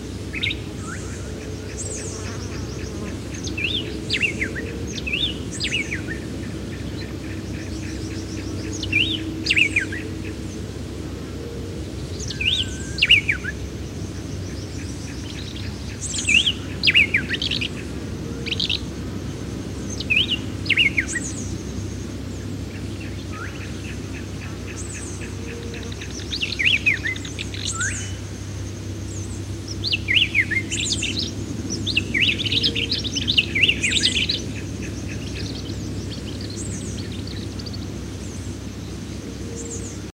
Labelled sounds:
Superciliated Wren (Cantorchilus superciliaris)
- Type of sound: song